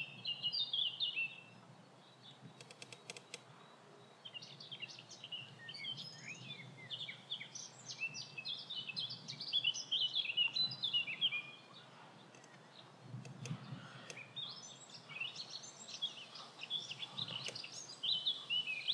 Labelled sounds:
Eurasian Blackcap (Sylvia atricapilla)
- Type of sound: song